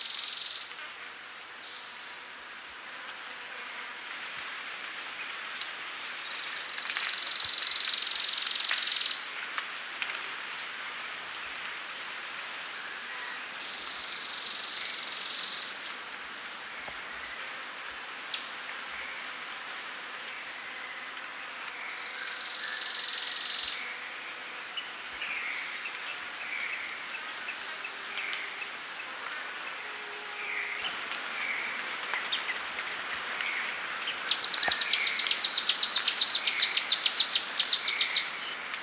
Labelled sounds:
Orange-bellied Antwren (Terenura sicki)